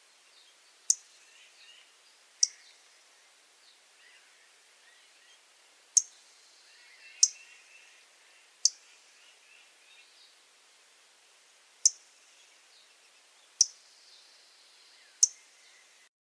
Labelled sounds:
Dark-eyed Junco (Junco hyemalis)
- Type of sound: call